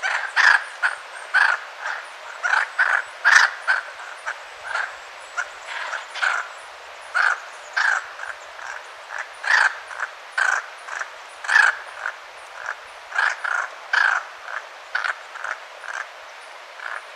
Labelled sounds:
Blue-banded Toucanet (Aulacorhynchus coeruleicinctis)
- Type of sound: song